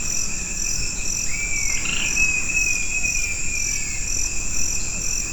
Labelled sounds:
Dusky-tailed Flatbill (Ramphotrigon fuscicauda)
- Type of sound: song
- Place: CICRA, PE, Peru
- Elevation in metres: 350
- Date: 2007-10-18 08:00
- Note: track T1451. Habitat: Bamboo. Weather: Cool, cloudy. Perch height: 6m. Distance to observer: 8m. Id-ed by: Voice. Sex of main vocalizer: M. Number vocalizing: 1